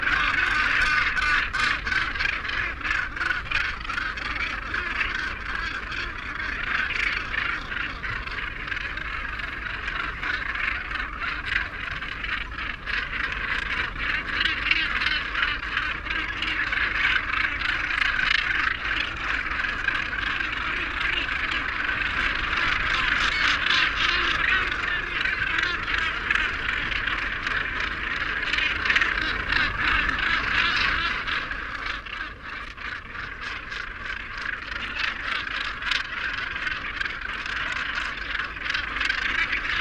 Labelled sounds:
Northern Gannet (Morus bassanus)
- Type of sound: call, flight call
- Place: Bempton, East Riding of Yorkshire, England, United Kingdom
- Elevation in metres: 50
- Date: 2007-08-05
- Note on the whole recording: Gannet calls ... not filtered ... parabolic ... background noise ... recorded early morning